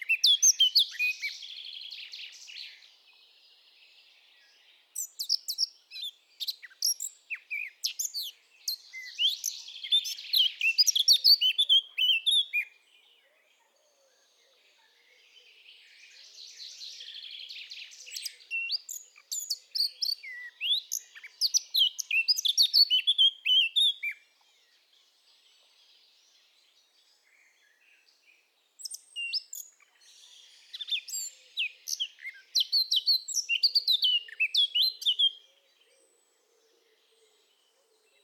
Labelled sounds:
Eurasian Blackcap (Sylvia atricapilla)
- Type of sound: song